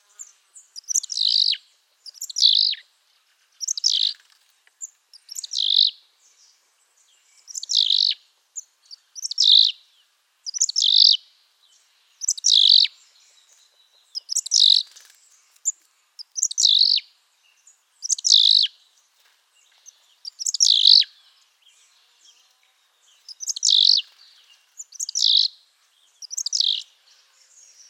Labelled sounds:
Mexican Chickadee (Poecile sclateri)